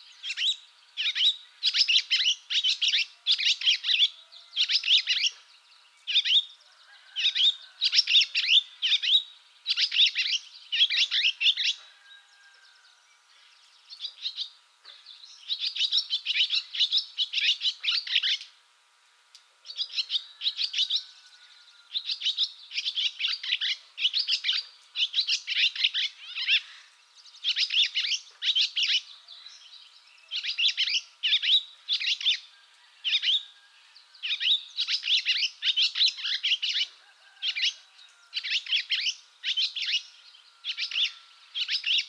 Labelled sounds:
Barn Swallow (Hirundo rustica)
- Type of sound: song